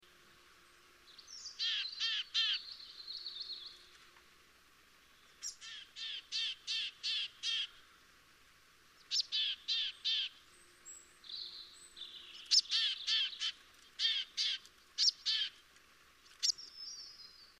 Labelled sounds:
Grey-headed Chickadee (Poecile cinctus)
- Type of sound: call
- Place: Kurravaara, Kiruna, Lappland, Sweden
- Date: 2007-07-22